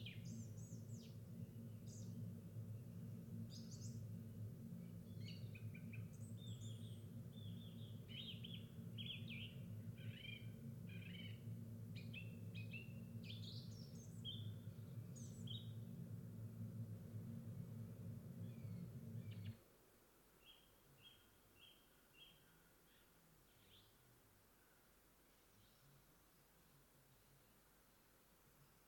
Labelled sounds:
Song Thrush (Turdus philomelos)